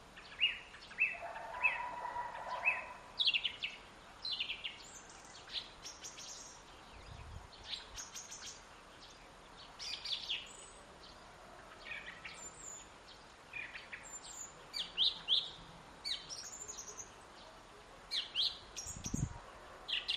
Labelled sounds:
Song Thrush (Turdus philomelos)
- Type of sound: song